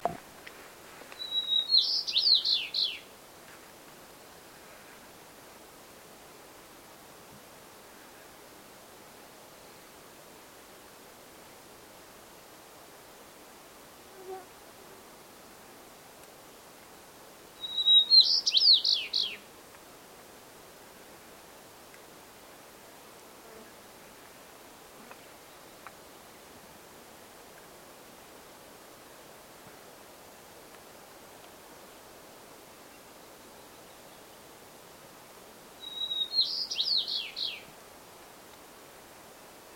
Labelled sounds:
White-crowned Sparrow (Zonotrichia leucophrys)
- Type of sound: song
- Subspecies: oriantha
- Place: Cirque Lake/Cottonwood Lakes Trail Junction, John Muir Wildnerness, Inyo County, California, United States
- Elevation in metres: 3300
- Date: 2016-07-16 15:14
- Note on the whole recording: Recorded at the edge of a wet meadow while the bird was singing from a large group of willows. Trees in the area were mostly foxtail pine. Equipment: Sony PCM-M10 recorder and a Sennheiser MKE-400 microphone. Modifications to the file: cropped